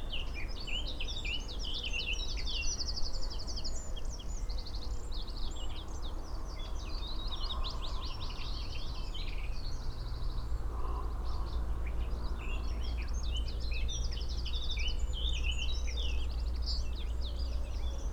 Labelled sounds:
Eurasian Blackcap (Sylvia atricapilla)
- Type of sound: song